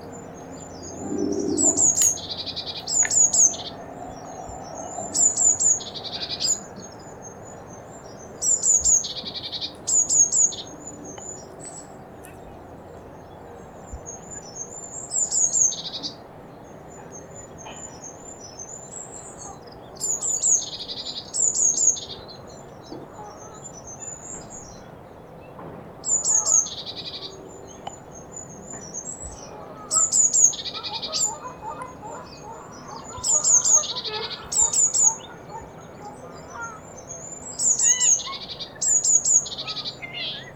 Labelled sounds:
Eurasian Blue Tit (Cyanistes caeruleus)
- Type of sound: call